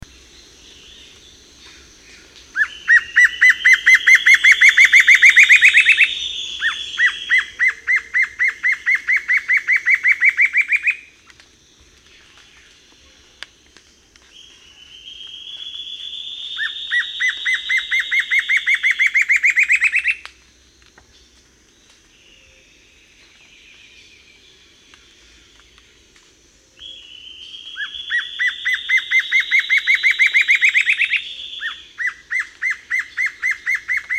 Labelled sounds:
Black-crested Antshrike (Sakesphorus canadensis)
- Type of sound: song
- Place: Chocopot, nw Paramaribo, Suriname
- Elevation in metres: 10
- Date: 2019-07-23 07:58